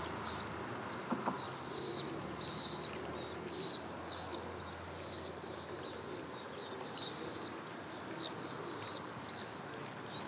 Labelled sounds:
Pallid Swift (Apus pallidus)
- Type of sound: flight call